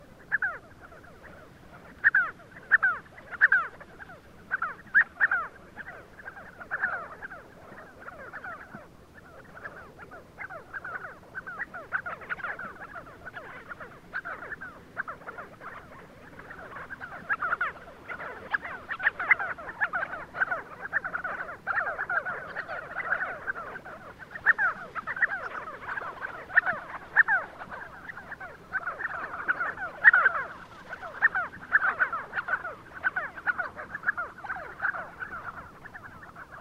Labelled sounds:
Spotted Sandgrouse (Pterocles senegallus)
- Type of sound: flight call
- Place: Muntasar oasis, Oman
- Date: 2009-12-30 10:15
- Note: A group of birds flying in to an oasis to drink